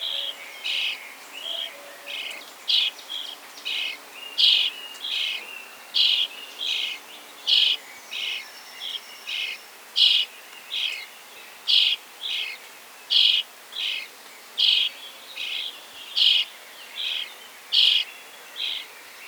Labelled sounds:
Common Starling (Sturnus vulgaris)
- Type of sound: begging call